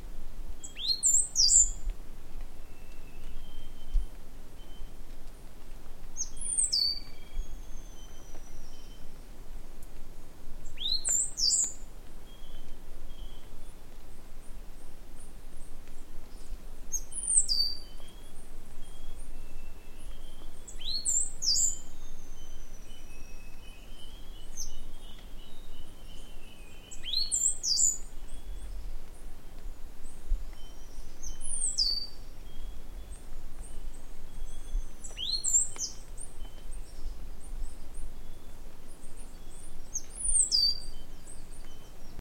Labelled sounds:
Grey-browed Brushfinch (Arremon assimilis)
- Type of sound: song